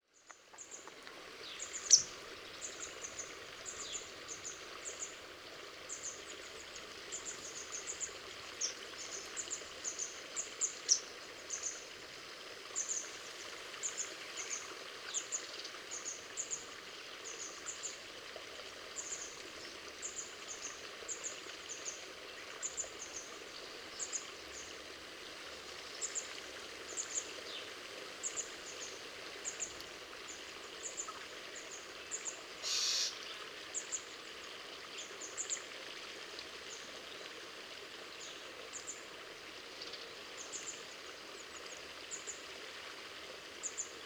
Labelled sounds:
Grey Wagtail (Motacilla cinerea)
- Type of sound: call
- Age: adult, juvenile
- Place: Monfragüe (near Torrejón el Rubio), Cáceres, Extremadura, Spain
- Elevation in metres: 240
- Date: 2023-06-05 18:00
- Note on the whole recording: Adults and chicks calling, next to a stream